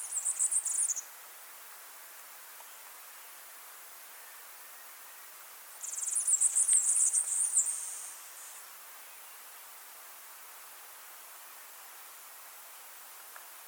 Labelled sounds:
Slaty Finch (Haplospiza rustica)
- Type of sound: song